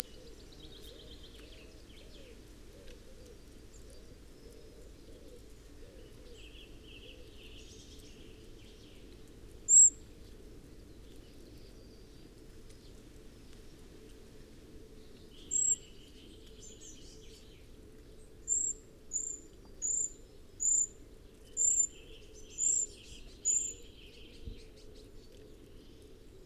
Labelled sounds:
Eurasian Treecreeper (Certhia familiaris)
- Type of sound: call
- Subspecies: britannica
- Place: Ryedale District (near West Lutton), North Yorkshire, England, United Kingdom
- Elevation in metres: 100
- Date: 2018-07-02 06:45
- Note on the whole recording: Treecreeper call ... not filtered ... parabolic ... background noise